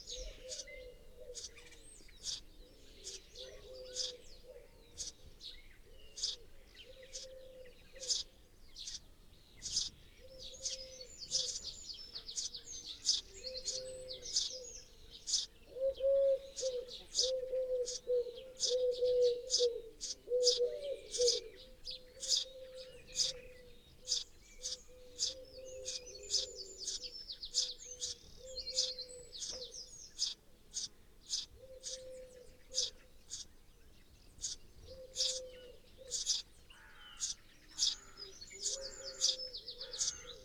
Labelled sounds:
Eurasian Tree Sparrow (Passer montanus)
- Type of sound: call
- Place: Ryedale District (near Helperthorpe), North Yorkshire, England, United Kingdom
- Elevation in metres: 80
- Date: 2015-07-11 06:53